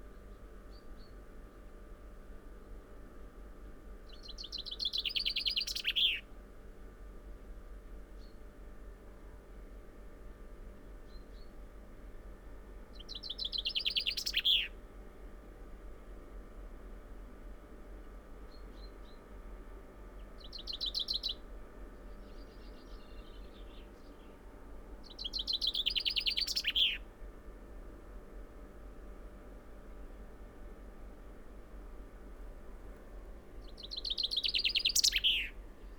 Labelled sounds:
Common Chaffinch (Fringilla coelebs)